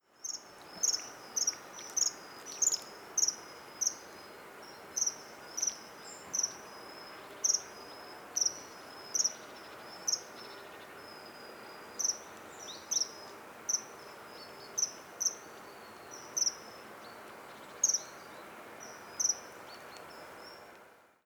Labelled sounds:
Common Kingfisher (Alcedo atthis)
- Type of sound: call
- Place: Gmina Żmigród (near Książęca Wieś), Powiat trzebnicki, Dolnośląskie, Poland
- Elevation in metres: 90
- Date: 2020-10-24 16:37